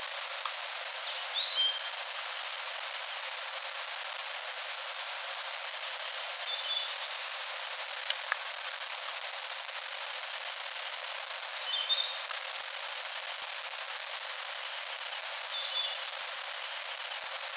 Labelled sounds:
Russet Nightingale-Thrush (Catharus occidentalis)
- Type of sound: song
- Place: Just below Campo Tres, Sierra del Carmen, Coahuila, Mexico
- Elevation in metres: 2400
- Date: 2007-06-07 09:00